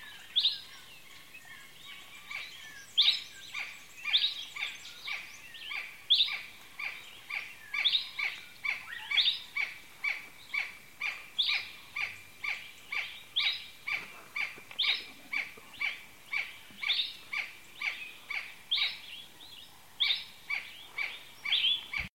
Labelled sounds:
Giant Kingfisher (Megaceryle maxima)
- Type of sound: call